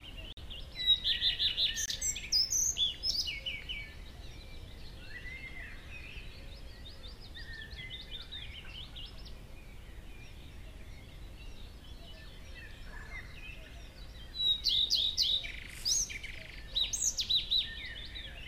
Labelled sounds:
Common Redstart (Phoenicurus phoenicurus)
- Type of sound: song
- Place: Oder-Spree (near Spreenhagen), Brandenburg, Germany
- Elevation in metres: 40
- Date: 2014-06-01 04:36